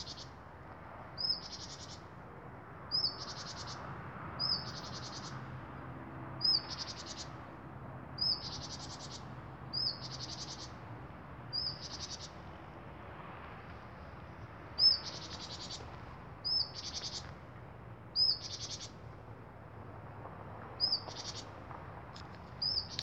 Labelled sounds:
Great Tit (Parus major)
- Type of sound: alarm call